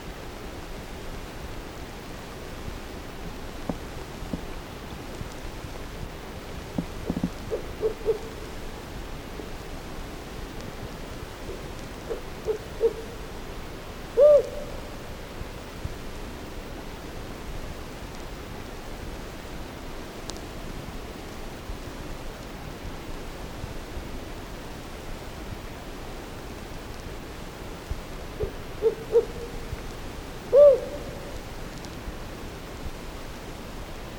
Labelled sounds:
Rufous-banded Owl (Strix albitarsis)
- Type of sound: song